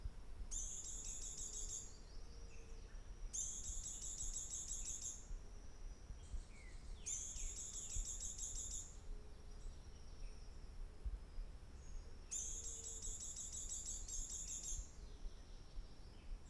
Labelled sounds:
White-throated Hummingbird (Leucochloris albicollis)
- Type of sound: song
- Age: adult
- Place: Ubajay, Colón, Entre Ríos, Argentina
- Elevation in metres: 20
- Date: 2021-11-15 08:00